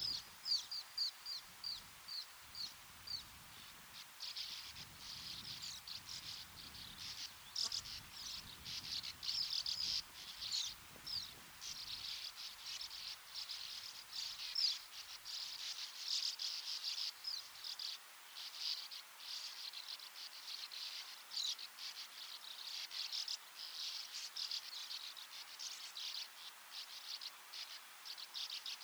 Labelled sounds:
Sand Martin (Riparia riparia)